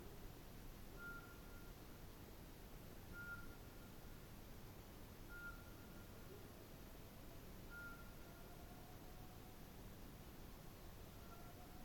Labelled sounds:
Eurasian Pygmy Owl (Glaucidium passerinum)
- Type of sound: song
- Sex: male
- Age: adult
- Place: Niedersachsen, Germany
- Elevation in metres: 90
- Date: 2021-03-23 20:00